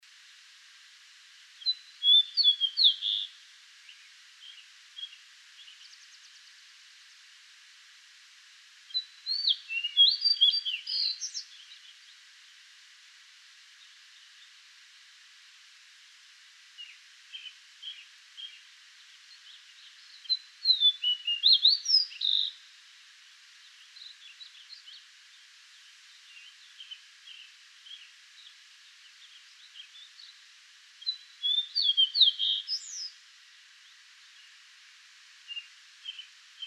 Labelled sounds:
Slate-colored Fox Sparrow (Passerella schistacea)
- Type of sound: song
- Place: Thomas Canyon Campground, Elko County, Nevada, United States
- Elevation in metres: 2200
- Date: 2018-06-11 16:33